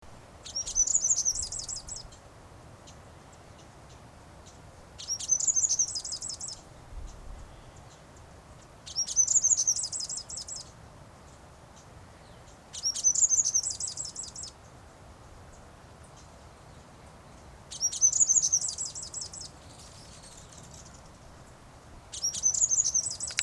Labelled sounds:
Cinnamon-bellied Flowerpiercer (Diglossa baritula)
- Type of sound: song
- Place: Carretera al Nor-oeste de Rancho Ebenezer, Departamento de Francisco Morazán, Honduras
- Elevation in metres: 1700
- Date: 2017-11-19 10:30